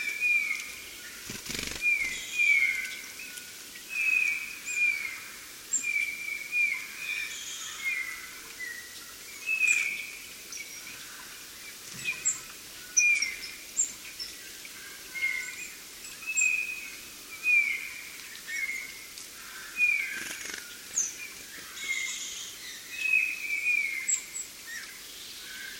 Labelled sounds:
Eurasian Bullfinch (Pyrrhula pyrrhula)